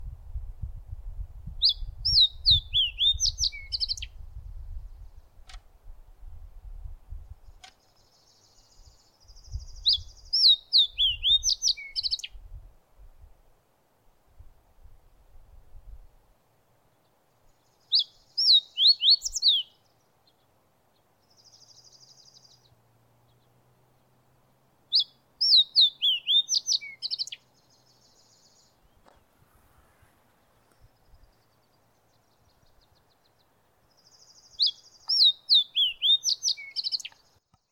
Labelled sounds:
Sooty Fox Sparrow (Passerella unalaschcensis)
- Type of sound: song
- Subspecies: sinuosa
- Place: Archangel Trailhead, Matanuska-Susitna, Alaska, United States
- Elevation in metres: 650
- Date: 2017-05-28 09:20
- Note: sinuosa 4 for this day